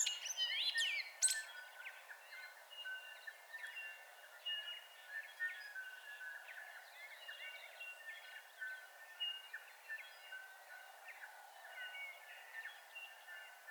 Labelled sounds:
Tui (Prosthemadera novaeseelandiae)